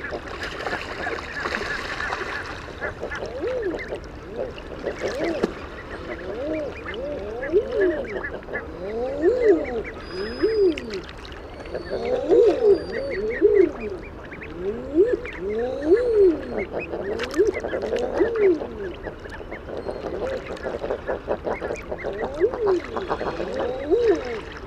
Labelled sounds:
Common Eider (Somateria mollissima)